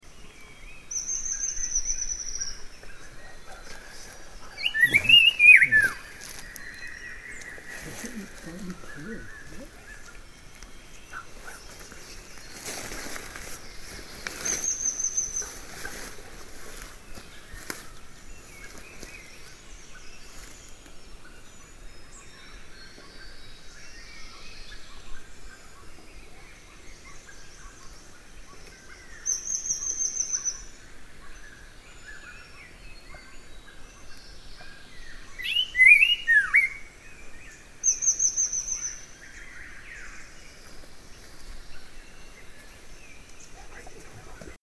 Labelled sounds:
Sikkim Wedge-billed Babbler (Stachyris humei)
- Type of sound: song
- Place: Yongkala, Bhutan
- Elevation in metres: 1600
- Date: 2011-06-04 5:30